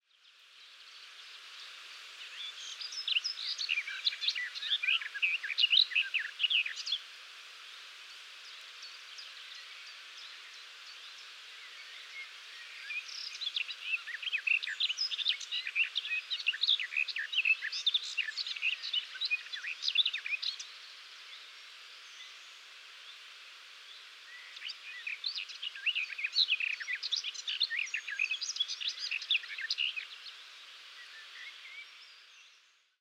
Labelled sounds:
Garden Warbler (Sylvia borin)
- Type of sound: song
- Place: Arrondissement de Mamers (near Connerré), Sarthe, Pays de la Loire, France
- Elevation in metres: 60
- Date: 2022-05-26 11:00